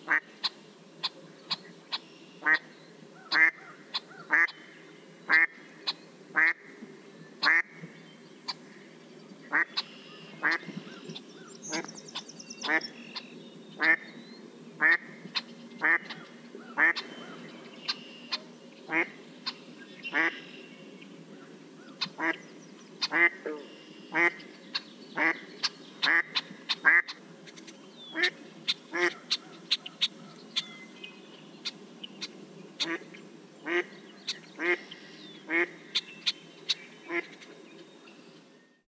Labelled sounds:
American Black Duck (Anas rubripes)